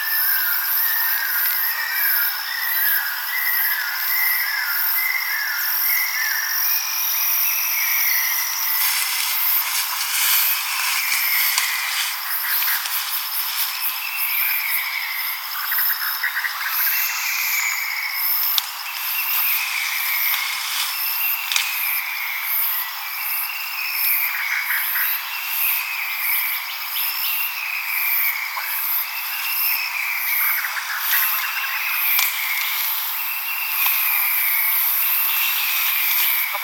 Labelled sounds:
Barred Long-tailed Cuckoo (Cercococcyx montanus)
- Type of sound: song